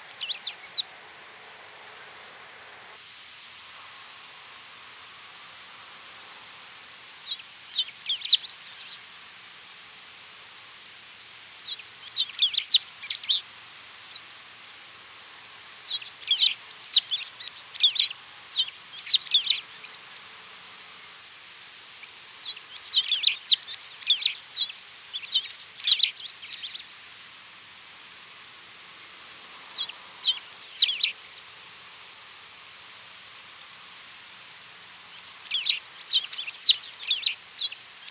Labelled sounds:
Pampa Finch (Embernagra platensis)